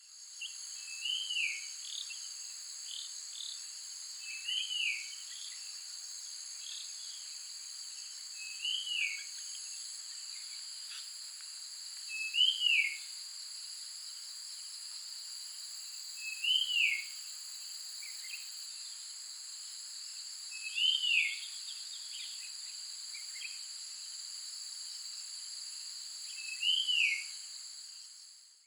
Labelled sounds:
Puff-throated Babbler (Pellorneum ruficeps)
- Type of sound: song
- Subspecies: oreum
- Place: Tha Heua, Vientiane Province, Laos
- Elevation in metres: 240
- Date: 2021-08-22 07:45